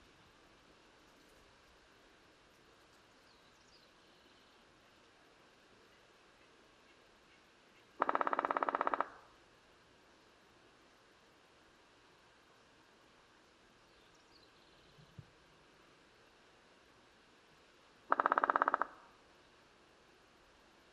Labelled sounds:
Acorn Woodpecker (Melanerpes formicivorus)